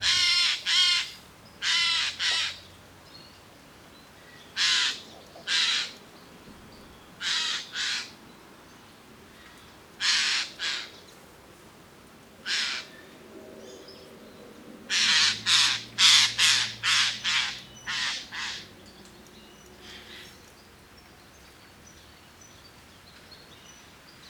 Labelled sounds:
Eurasian Jay (Garrulus glandarius)
- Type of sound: alarm call
- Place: Santiago (near Tavira), Tavira, Faro, Portugal
- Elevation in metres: 10
- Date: 2019-09-27 11:23